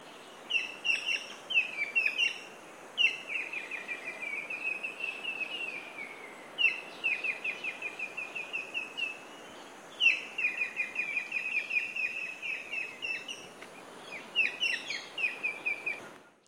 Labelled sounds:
Blue-breasted Kingfisher (Halcyon malimbica)
- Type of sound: song
- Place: Pointe Pongara, Komo-Mondah, Estuaire, Gabon
- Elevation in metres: 10
- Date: 2022-10-22 15:00